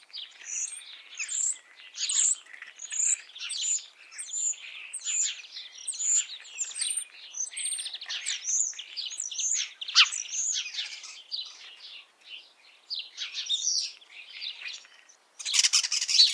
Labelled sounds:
Common Starling (Sturnus vulgaris)